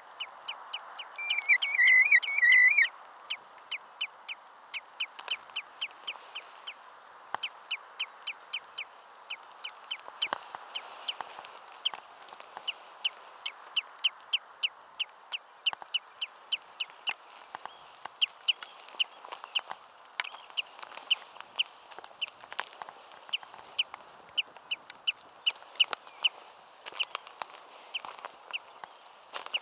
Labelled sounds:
European Golden Plover (Pluvialis apricaria)